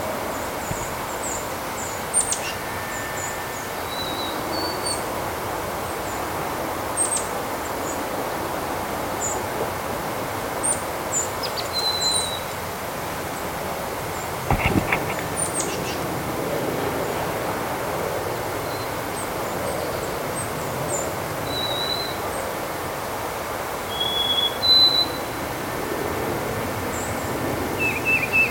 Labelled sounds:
Tufted Titmouse (Baeolophus bicolor)
- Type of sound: call, song, chick-a-dee, peter peter peter
- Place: Hawk Rise Sanctuary (near Linden), Union County, New Jersey, United States
- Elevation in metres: 0
- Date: 2019-12-27 07:30